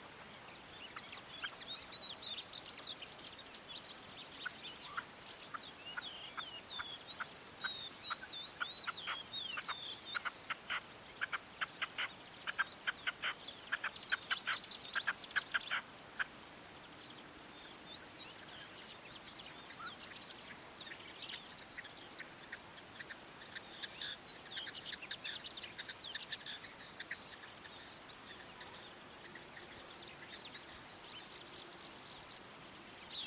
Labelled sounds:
Red-legged Partridge (Alectoris rufa)
- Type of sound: song